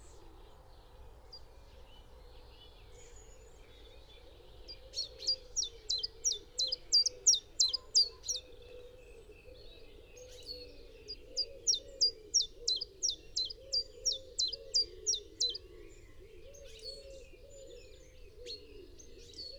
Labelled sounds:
Common Chiffchaff (Phylloscopus collybita)
- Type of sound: song